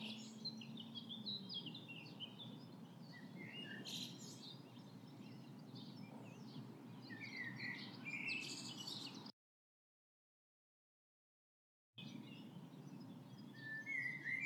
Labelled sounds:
Common Blackbird (Turdus merula)
- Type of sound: song